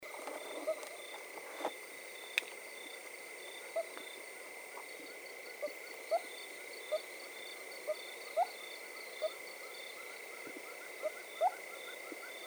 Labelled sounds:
Pauraque (Nyctidromus albicollis)
- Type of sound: call
- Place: Edinburg, Hidalgo, Texas, United States
- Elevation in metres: 20
- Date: 2013-11-14 23:30